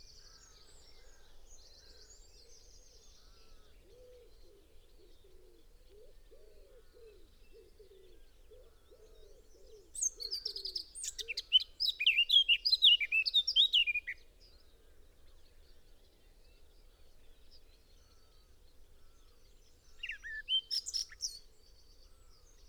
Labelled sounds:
Eurasian Blackcap (Sylvia atricapilla)
- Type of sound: song